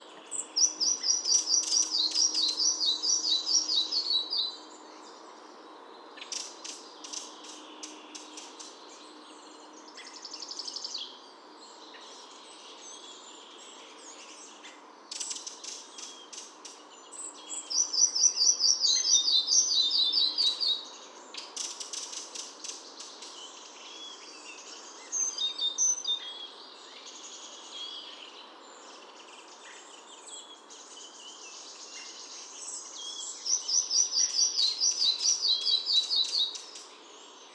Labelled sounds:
Red-breasted Flycatcher (Ficedula parva)
- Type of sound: song
- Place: Ängsbacka, Umeå Municipality, Västerbottens län, Sweden
- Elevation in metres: 0
- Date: 2018-05-22 06:30